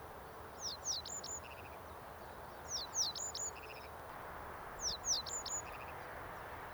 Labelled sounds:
Common Reed Bunting (Emberiza schoeniclus)
- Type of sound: song
- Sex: male
- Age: adult
- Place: Longjumeau, Essonne, Île-de-France, France
- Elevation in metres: 40
- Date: 2021-03-13 08:30